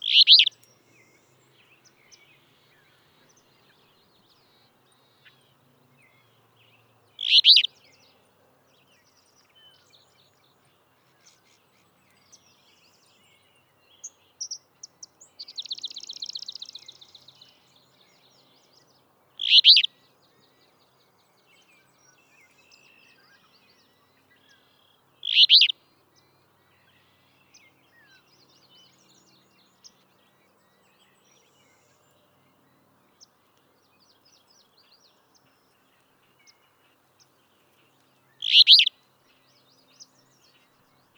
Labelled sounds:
Alder Flycatcher (Empidonax alnorum)